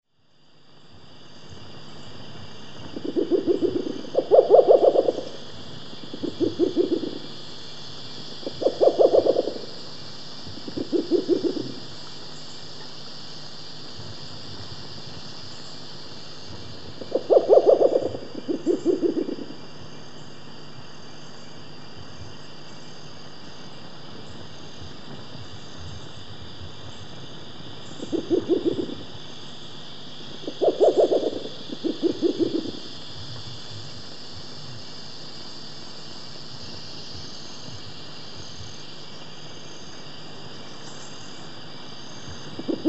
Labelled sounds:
Tawny-browed Owl (Pulsatrix koeniswaldiana)
- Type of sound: song
- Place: PP Cruce Caballero, Misiones, Argentina
- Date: 1989-12-14